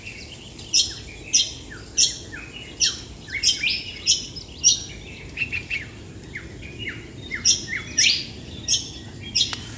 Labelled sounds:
Brown Honeyeater (Lichmera indistincta)
- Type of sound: song
- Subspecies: indistincta
- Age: adult
- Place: Nightcliff, Darwin Municipality, Northern Territory, Australia
- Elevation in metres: 10
- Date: 2022-03-15 06:33